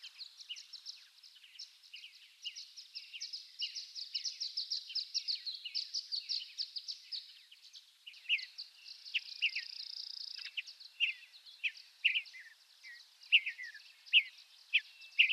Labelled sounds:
Western Bluebird (Sialia mexicana)
- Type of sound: dawn song